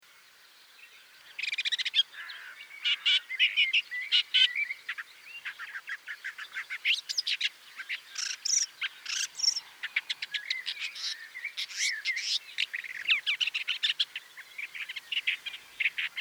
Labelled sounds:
Woodchat Shrike (Lanius senator)
- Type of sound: song
- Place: Lesbos Prefecture (near Petra), North Aegean, Egeo, Greece
- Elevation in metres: 10
- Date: 2014-05-12 12:00